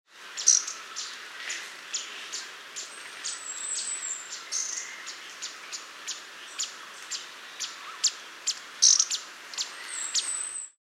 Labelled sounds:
Grey-headed Canary-flycatcher (Culicicapa ceylonensis)
- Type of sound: call
- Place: Eagle Nest, Bompu camp area, Arrunachal Pradesh, India
- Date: 2018-04-01 17:00